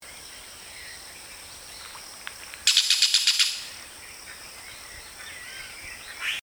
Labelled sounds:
Squirrel Cuckoo (Piaya cayana)
- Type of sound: call, flight call
- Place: Reserva Ecológica de Guapi Açu (REGUA), RJ, Brazil
- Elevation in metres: 30
- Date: 2017-10-24 12:30